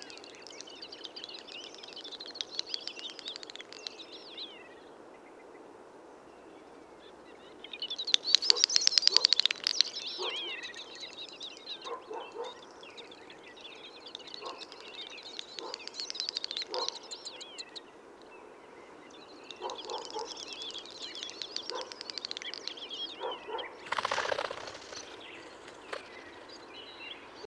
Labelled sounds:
Great Snipe (Gallinago media)
- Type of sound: display